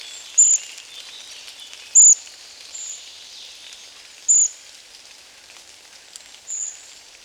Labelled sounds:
Short-toed Treecreeper (Certhia brachydactyla)
- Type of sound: call
- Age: adult
- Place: Kreisfreie Stadt Frankfurt am Main (near Frankfurt am Main), Darmstadt, Hessen, Germany
- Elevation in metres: 120
- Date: 2021-06-06 07:30